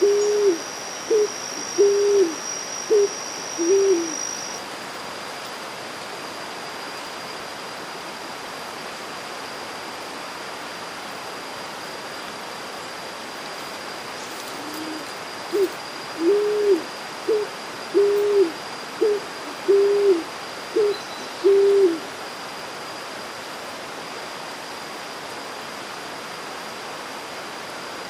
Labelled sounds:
Scaled Pigeon (Patagioenas speciosa)
- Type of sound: song